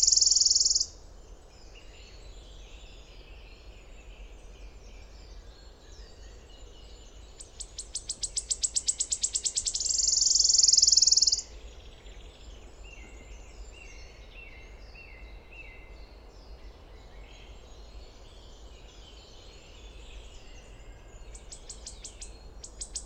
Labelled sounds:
Wood Warbler (Phylloscopus sibilatrix)
- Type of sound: song